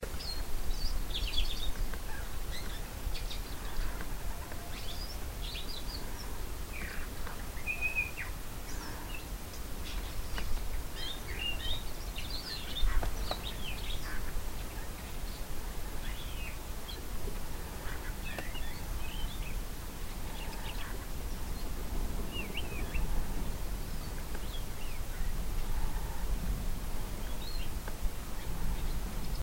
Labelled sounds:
Mocking Cliff Chat (Thamnolaea cinnamomeiventris)
- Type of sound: call
- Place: Tarkastad, Stormberg District, Eastern Cape, South Africa
- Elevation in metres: 1200
- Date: 2017-04-30 13:00